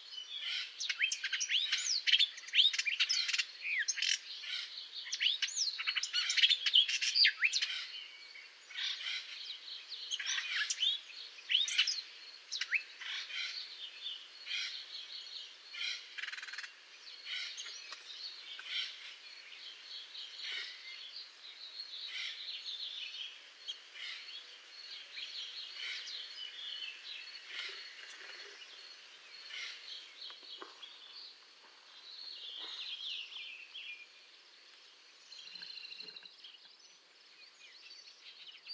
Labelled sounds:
Hooded Oriole (Icterus cucullatus)